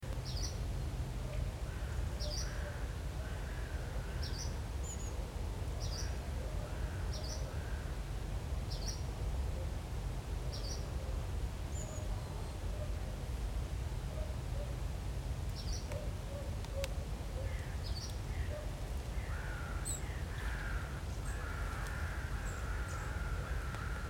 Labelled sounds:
Hume's Leaf Warbler (Phylloscopus humei)
- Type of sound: call
- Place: Luzzara, Province of Reggio Emilia, Emilia-Romagna, Italy
- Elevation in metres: 30
- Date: 2023-02-12 09:30